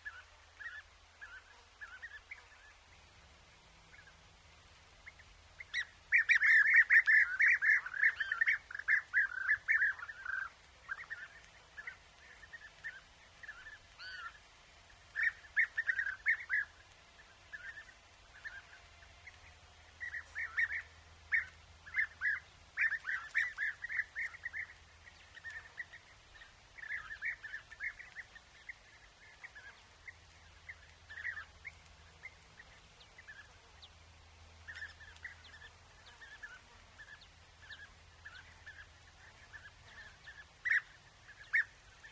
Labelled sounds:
European Bee-eater (Merops apiaster)